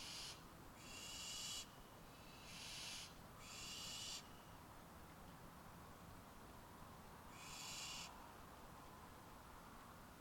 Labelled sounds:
Western Barn Owl (Tyto alba)